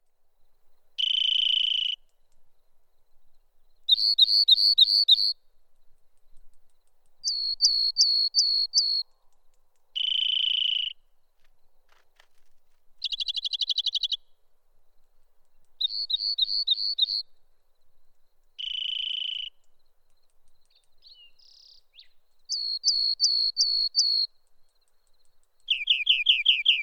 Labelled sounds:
Rock Wren (Salpinctes obsoletus)
- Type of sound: song
- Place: United States Little Firehole Road, Flaming Gorge NRA, Wyoming, United States
- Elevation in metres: 1645
- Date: 2008-06-28 21:08